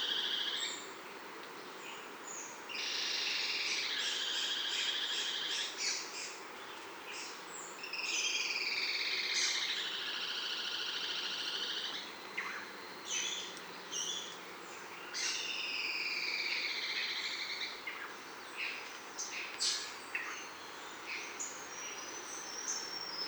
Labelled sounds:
Rufous-breasted Leaftosser (Sclerurus scansor)